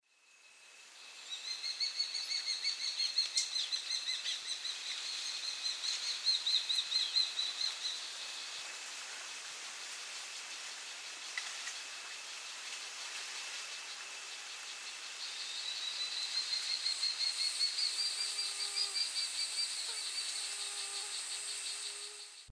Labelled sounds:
Bat Falcon (Falco rufigularis)
- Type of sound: call
- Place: La Bodega, Nicaragua
- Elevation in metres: 0